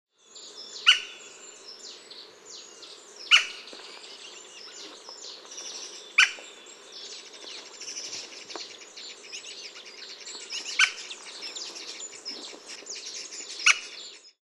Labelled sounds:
Scaly-bellied Woodpecker (Picus squamatus)
- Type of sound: call
- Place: NW of Pangot, Uttarakhand, India
- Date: 2019-04-12 09:30